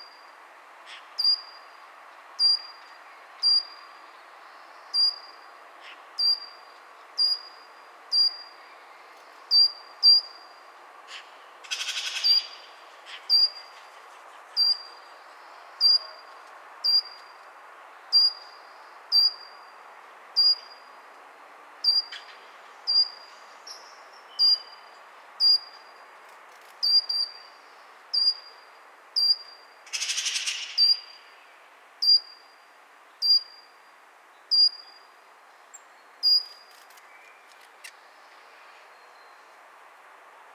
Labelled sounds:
Coal Tit (Periparus ater)
- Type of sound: alarm call